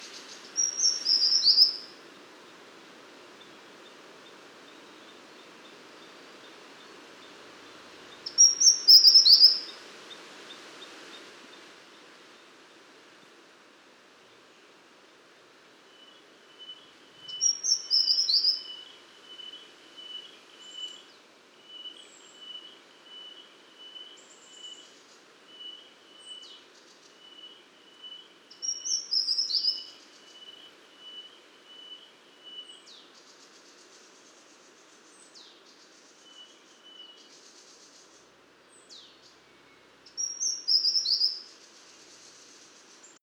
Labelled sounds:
Taiwan Cupwing (Pnoepyga formosana)
- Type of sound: song
- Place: Guanwu, Taiwan
- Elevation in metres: 2400
- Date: 2020-06-11 06:30